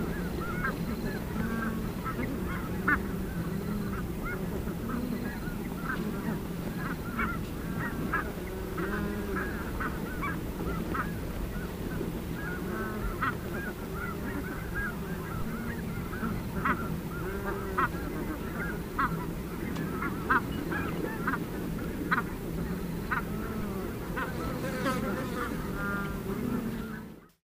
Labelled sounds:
Ross's Goose (Anser rossii)
- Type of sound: call